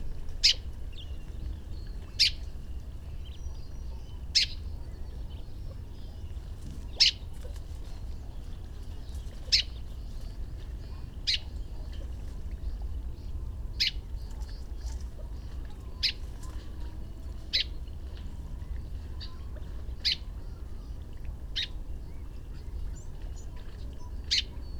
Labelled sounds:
Black-polled Yellowthroat (Geothlypis speciosa)
- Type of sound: call
- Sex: male
- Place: Ciénegas del Lerma, México, Mexico
- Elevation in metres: 2600
- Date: 2017-08-06 10:00